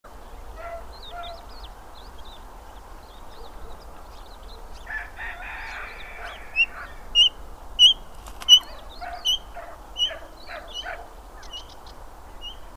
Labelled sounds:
Black-winged Kite (Elanus caeruleus)
- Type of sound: call, flight call
- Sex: female, male
- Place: espartinas, sevilla, andalucía, Spain
- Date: 2017-01-07